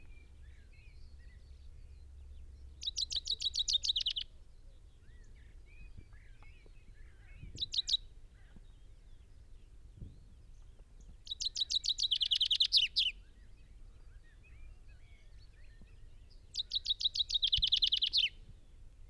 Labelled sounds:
Common Chaffinch (Fringilla coelebs)
- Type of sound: song
- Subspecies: coelebs
- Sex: male
- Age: adult
- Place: Ryedale District, North Yorkshire, England, United Kingdom
- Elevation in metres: 90
- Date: 0202-03-16 07:46
- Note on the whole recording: Chaffinch song ... parabolic with dpa 4060s to MixPre 3 ... not filtered ... background noise